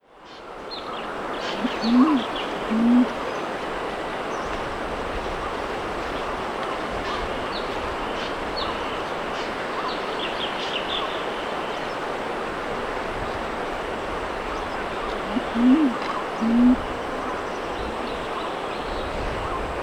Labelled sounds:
Mountain Imperial Pigeon (Ducula badia)
- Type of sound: song
- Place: Doi Lang West Slope, Doi Pha Hom Pok National Park, Fang, Chiang Mai, Thailand
- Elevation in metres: 1700
- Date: 2021-03-12 16:13